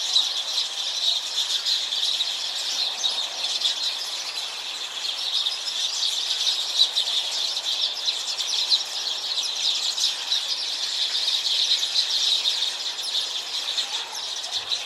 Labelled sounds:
House Sparrow (Passer domesticus)